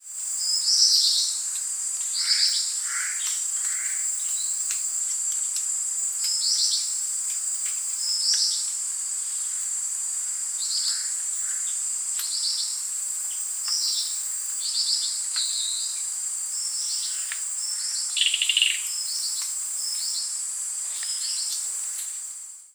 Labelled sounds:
Black-winged Flycatcher-shrike (Hemipus hirundinaceus)
- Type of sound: subsong
- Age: adult
- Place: Taman Botani Shah Alam, Selangor, Malaysia
- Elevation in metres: 50
- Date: 2023-01-24 09:30